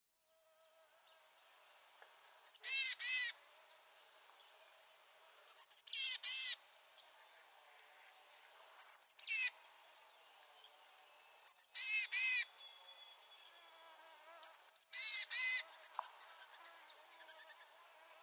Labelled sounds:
Boreal Chickadee (Poecile hudsonicus)
- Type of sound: call
- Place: Saint-Damase-de-L'Islet, L'Islet, Québec, Canada
- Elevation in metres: 300
- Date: 2014-06-28 07:07
- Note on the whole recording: Group of four individuals foraging and moving through the trees. Habitat: young coniferous forest